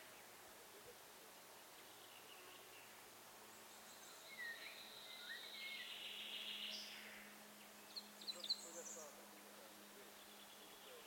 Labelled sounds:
Common Chaffinch (Fringilla coelebs)
- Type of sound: song